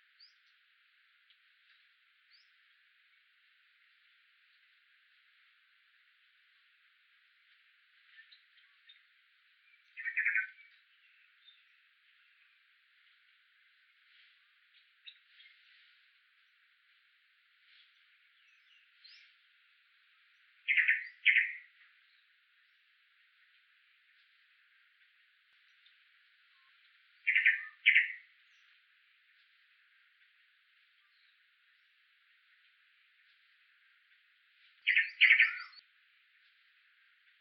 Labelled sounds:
Yellow-vented Bulbul (Pycnonotus goiavier)
- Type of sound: call